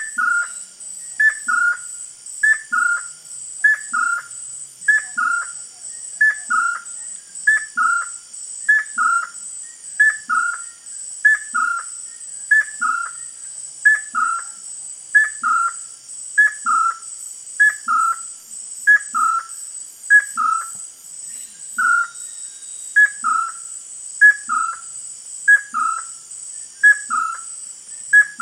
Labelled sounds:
Chestnut-headed Crake (Rufirallus castaneiceps)
- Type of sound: song